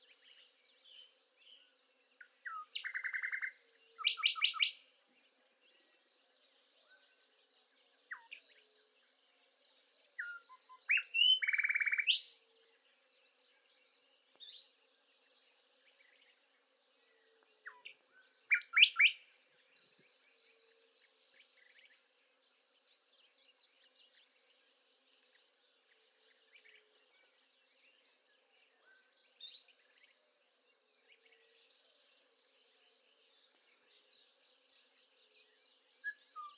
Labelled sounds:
Sinaloa Wren (Thryophilus sinaloa)
- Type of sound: song